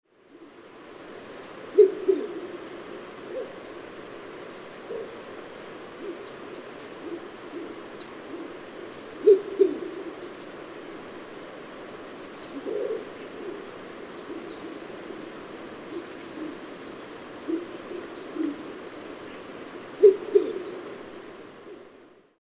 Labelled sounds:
Barking Imperial Pigeon (Ducula latrans)
- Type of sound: song
- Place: Vunisea - Namara Road, Kadavu, Fiji
- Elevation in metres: 100
- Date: 2012-06-28 16:45
- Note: Natural vocalisation. Song of a bird sitting in top strata of secondary forest. Recording Equipment: Telinga Pro 7 Stereo Dat Mic, Sound Devices 702